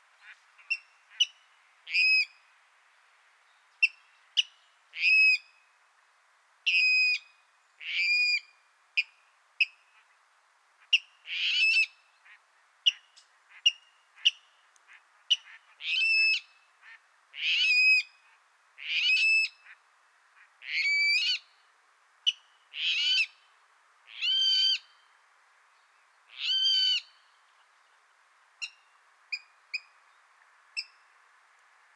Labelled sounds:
Water Rail (Rallus aquaticus)
- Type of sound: song
- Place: Hensies, Hainaut, Wallonie, Belgium
- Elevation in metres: 20
- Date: 2017-02-15 08:00